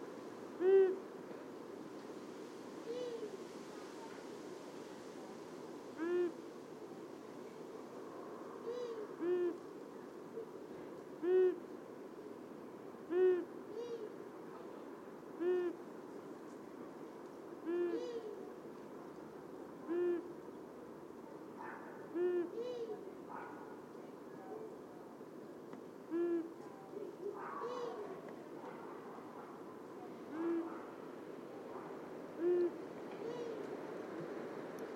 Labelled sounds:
Long-eared Owl (Asio otus)
- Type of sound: call